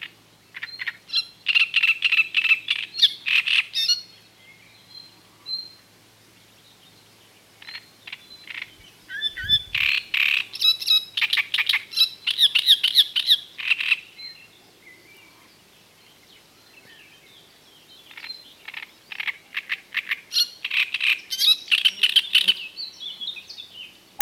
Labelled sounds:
Great Reed Warbler (Acrocephalus arundinaceus)
- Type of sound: song